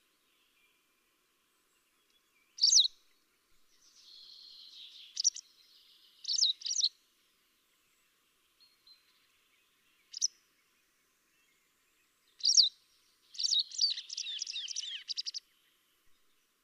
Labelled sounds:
White Wagtail (Motacilla alba)